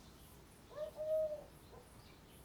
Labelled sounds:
Eurasian Collared Dove (Streptopelia decaocto)
- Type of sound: song
- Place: Gmina Krzemieniewo (near Bojanice), leszczyński, Wielkopolskie, Poland
- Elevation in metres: 100
- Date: 2021-08-10 06:04
- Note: Small orchard at the edge of the village. Recorder Zoom H1n. Probably the female. No edit. Exactly the same location as on XC668315